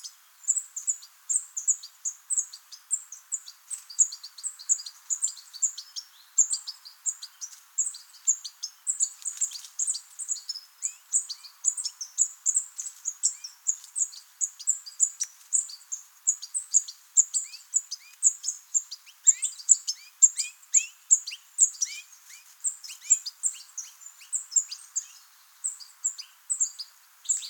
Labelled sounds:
European Goldfinch (Carduelis carduelis)
- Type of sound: begging call